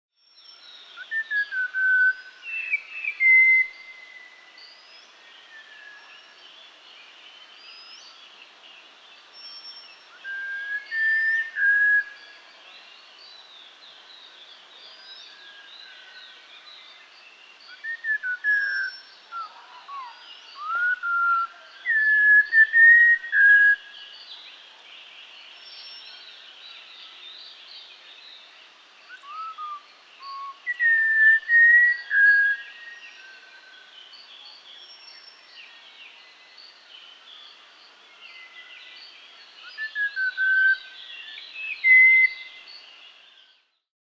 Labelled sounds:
Malabar Whistling Thrush (Myophonus horsfieldii)
- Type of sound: song
- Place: Munnar, Idukki County, Kerala, India
- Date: 2017-04-15 5:45